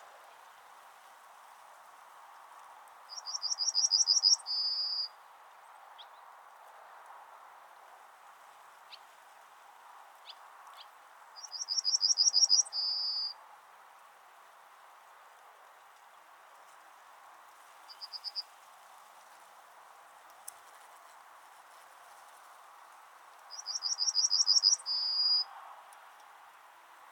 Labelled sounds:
Yellowhammer (Emberiza citrinella)